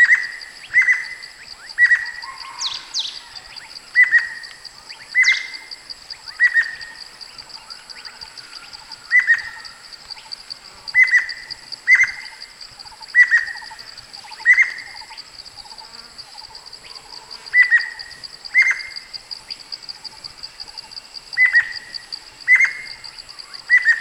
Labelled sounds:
Greater Necklaced Laughingthrush (Pterorhinus pectoralis)
- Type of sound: song